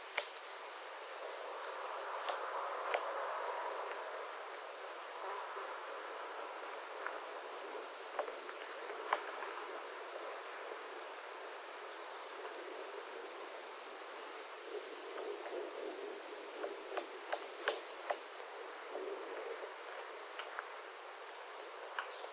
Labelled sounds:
Black Woodpecker (Dryocopus martius)
- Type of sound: call